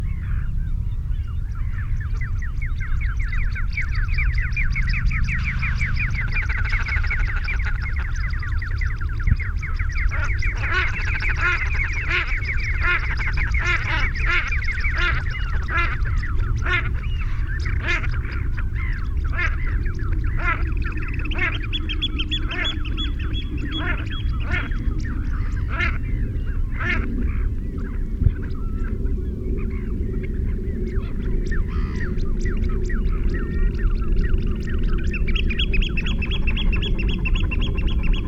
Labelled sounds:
Common Shelduck (Tadorna tadorna)
- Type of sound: call
- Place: Suffolk Coastal District, Suffolk, England, United Kingdom
- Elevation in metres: 0
- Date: 2004-04-11 19:03